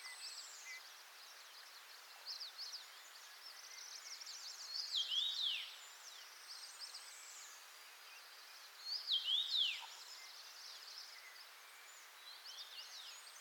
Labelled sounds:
Common Rosefinch (Carpodacus erythrinus)
- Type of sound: song